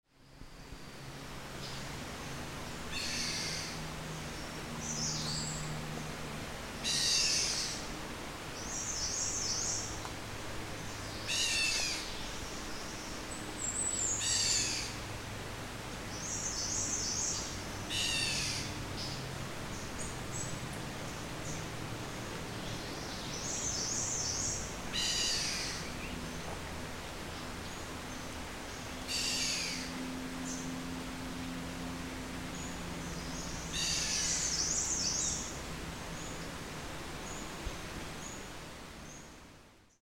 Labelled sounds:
Maroon Oriole (Oriolus traillii)
- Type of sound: call
- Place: KM37.5 Jeep Track, Doi Inthanon National Park, Thailand
- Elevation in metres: 1700
- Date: 2008-11-09 08:50